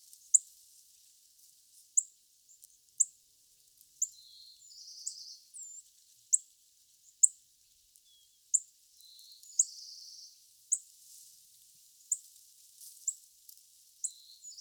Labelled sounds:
Botteri's Sparrow (Peucaea botterii)
- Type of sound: call
- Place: Guadalupe Hidalgo, Soledad Etla, Oaxaca, Mexico
- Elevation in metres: 1600
- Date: 2022-01-08 09:30